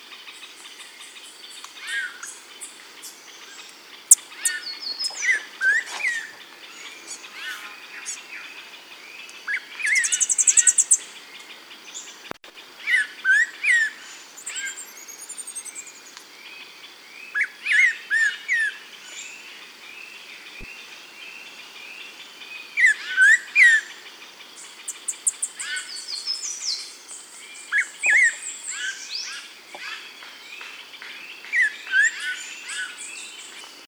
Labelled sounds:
Black-throated Grosbeak (Saltator fuliginosus)
- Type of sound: song